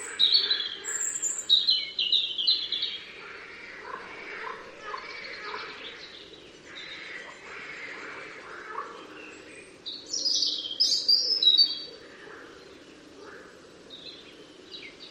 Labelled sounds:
European Robin (Erithacus rubecula)
- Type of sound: song